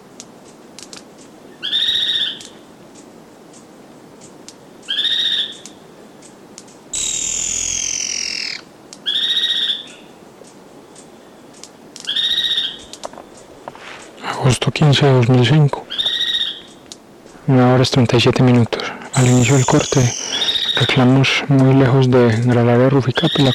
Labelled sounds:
Rufous-headed Pygmy Tyrant (Pseudotriccus ruficeps)
- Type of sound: call